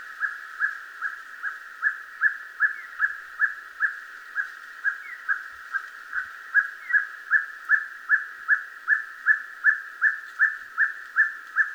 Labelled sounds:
Emerald Toucanet (Aulacorhynchus prasinus)
- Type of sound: song